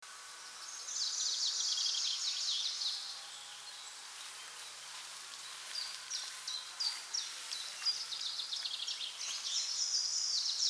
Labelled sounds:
Greenish Warbler (Phylloscopus trochiloides)
- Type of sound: song
- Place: Hel, pucki, pomorskie, Poland
- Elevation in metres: 10
- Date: 2018-06-02 07:13